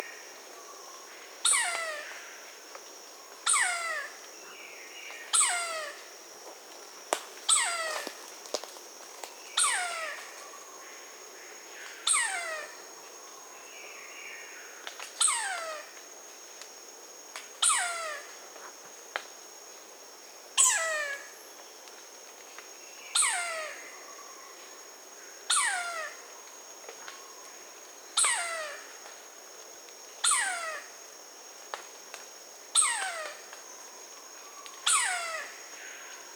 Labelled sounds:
Red-necked Woodpecker (Campephilus rubricollis)
- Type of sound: call
- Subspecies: olallae
- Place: Reserva Biologica do Gurupi, Brazil
- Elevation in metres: 190
- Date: 2013-07-08 08:00